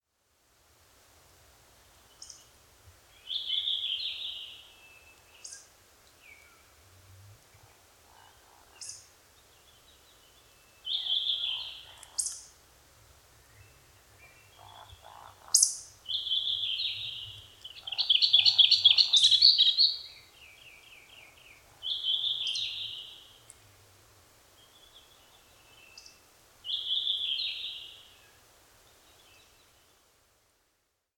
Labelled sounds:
Eurasian Woodcock (Scolopax rusticola)
- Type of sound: song
- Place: Gorod Severoural'sk, Sverdlovskaya oblast', Russian Federation
- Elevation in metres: 300
- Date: 2018-06-11 21:00